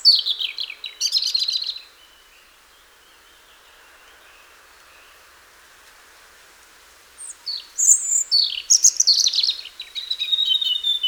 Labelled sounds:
European Robin (Erithacus rubecula)
- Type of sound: song